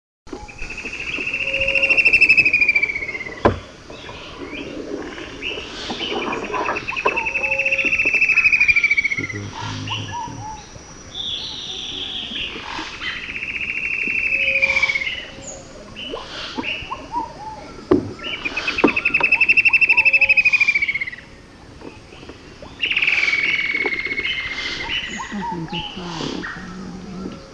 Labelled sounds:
Straight-billed Woodcreeper (Dendroplex picus)
- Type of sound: song
- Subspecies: peruvianus
- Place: Sucumbíos: 'La Selva Jungle Lodge', n bank Río Napo, Ecuador
- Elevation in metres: 230
- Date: 1992-01-22